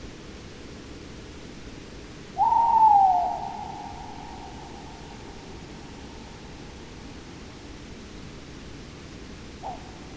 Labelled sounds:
Tawny Owl (Strix aluco)
- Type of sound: song